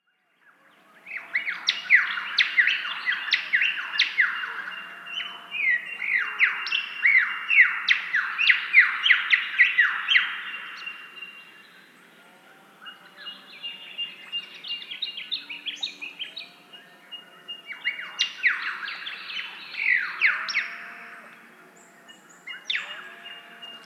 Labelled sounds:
Superb Lyrebird (Menura novaehollandiae)
- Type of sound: song
- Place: Dunn's Swamp, Wollemi National Park, New South Wales, Australia
- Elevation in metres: 650
- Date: 2016-10-24 07:00